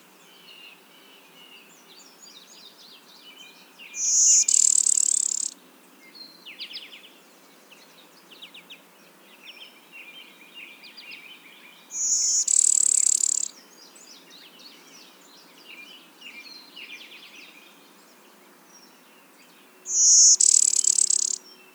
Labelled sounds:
Blue-winged Warbler (Vermivora cyanoptera)
- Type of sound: song